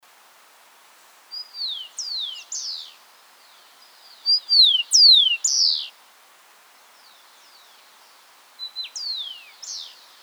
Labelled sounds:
Rufous-collared Sparrow (Zonotrichia capensis)
- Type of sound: song
- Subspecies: costaricensis
- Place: Manaure, Cesar, Colombia
- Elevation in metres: 2400
- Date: 2022-11-13 05:25